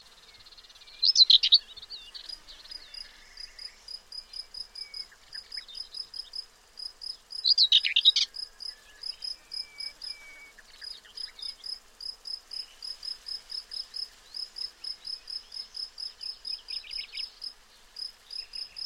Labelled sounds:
Common Whitethroat (Curruca communis)
- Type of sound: song
- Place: Trévillach, Pyrénées-Orientales, Occitanie, France
- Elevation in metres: 600
- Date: 2017-05-27 10:00